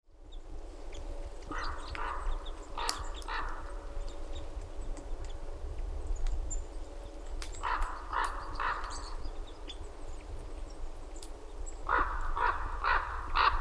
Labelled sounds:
Northern Raven (Corvus corax)
- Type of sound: flight call
- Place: Gmina Lipowiec Kościelny, mławski, mazowieckie, Poland
- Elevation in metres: 150
- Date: 2017-01-23 12:00